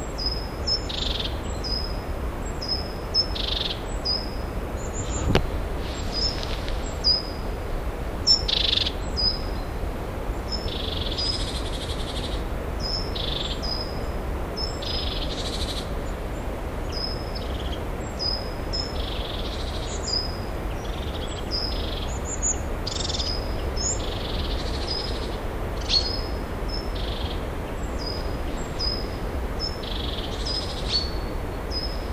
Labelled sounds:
Great Tit (Parus major)